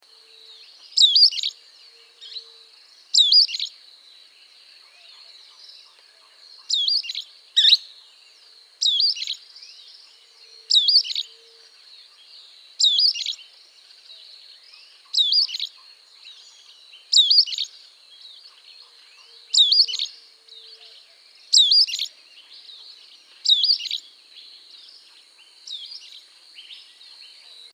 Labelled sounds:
Sulphur-bellied Flycatcher (Myiodynastes luteiventris)
- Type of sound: dawn song
- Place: Las Cabras, Álamos, Sonora, Mexico
- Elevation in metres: 300
- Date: 2019-07-24 05:24
- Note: dawn song from a high, exposed perch